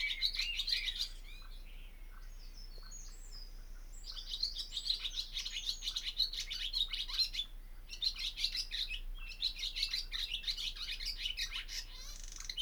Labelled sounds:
Barn Swallow (Hirundo rustica)
- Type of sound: song